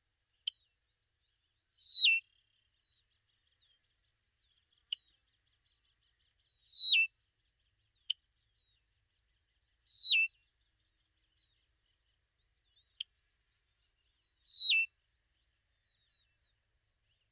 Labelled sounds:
Red-winged Blackbird (Agelaius phoeniceus)